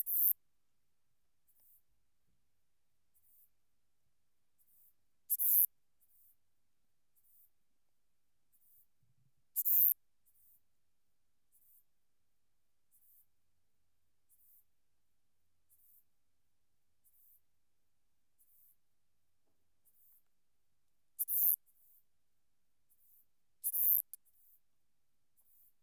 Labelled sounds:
Ephippiger diurnus
- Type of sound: calling song